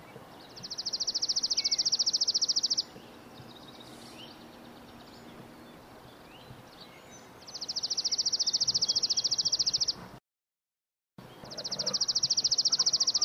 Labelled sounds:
Chipping Sparrow (Spizella passerina)
- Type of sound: song